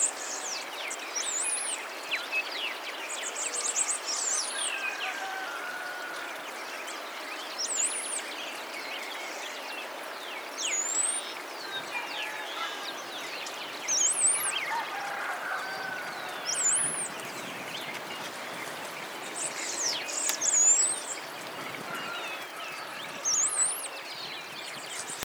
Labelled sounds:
Grey-winged Inca Finch (Incaspiza ortizi)
- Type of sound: song